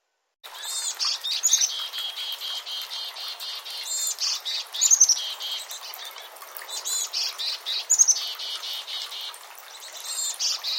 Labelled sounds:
Black-capped Chickadee (Poecile atricapillus)